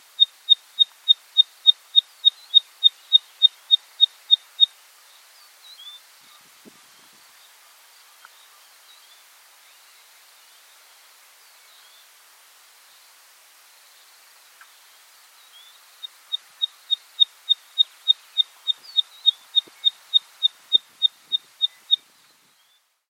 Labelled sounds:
Neddicky (Cisticola fulvicapilla)
- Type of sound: song